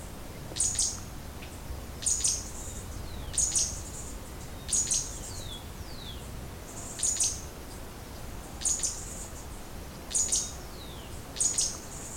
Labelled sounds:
Lesser Violetear (Colibri cyanotus)
- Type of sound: song